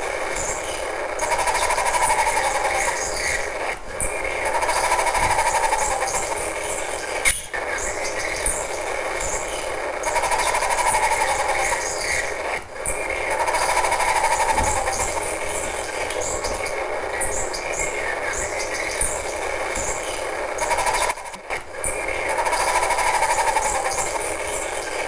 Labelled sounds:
Hainan Peacock-Pheasant (Polyplectron katsumatae)
- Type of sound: call